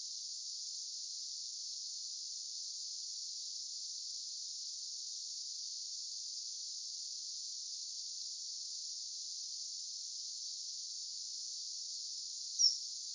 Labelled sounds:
Common Kingfisher (Alcedo atthis)
- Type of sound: call